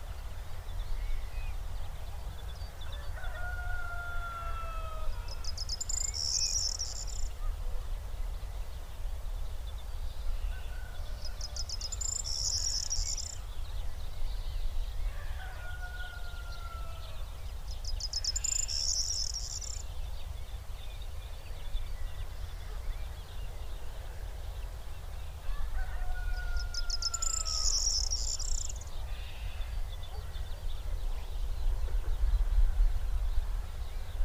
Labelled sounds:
Corn Bunting (Emberiza calandra)
- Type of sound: song